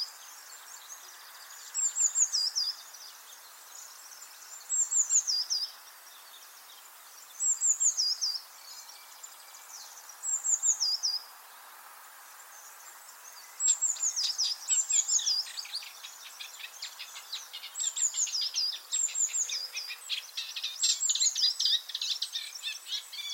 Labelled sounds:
Eurasian Reed Warbler (Acrocephalus scirpaceus)
- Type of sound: song